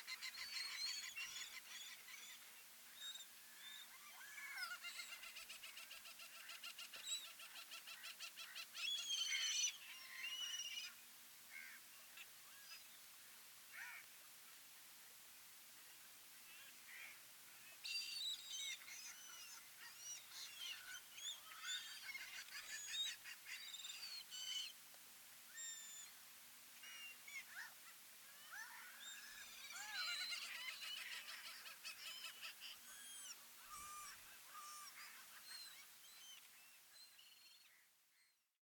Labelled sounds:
White-eyed Gull (Ichthyaetus leucophthalmus)
- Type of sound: call